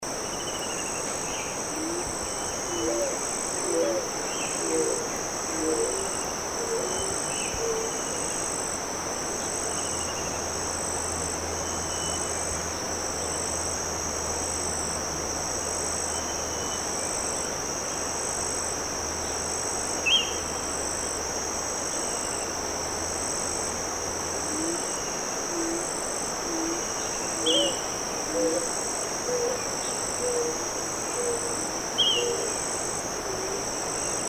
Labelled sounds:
Black-billed Coucal (Centropus bernsteini)
- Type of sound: song?
- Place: Dablin Creek road, Tabubil, Western Province, Papua New Guinea
- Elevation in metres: 1000
- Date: 2009-08-13 07:00
- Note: seems to be a duet: two birds seen